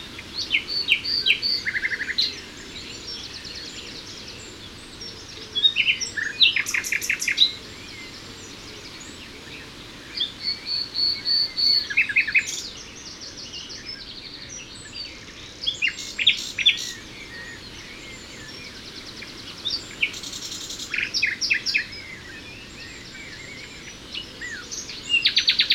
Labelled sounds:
Common Nightingale (Luscinia megarhynchos)
- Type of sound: song